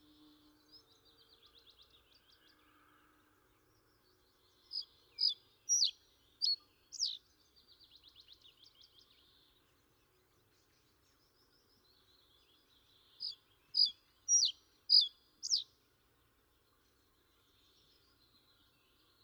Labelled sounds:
Common Reed Bunting (Emberiza schoeniclus)
- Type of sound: song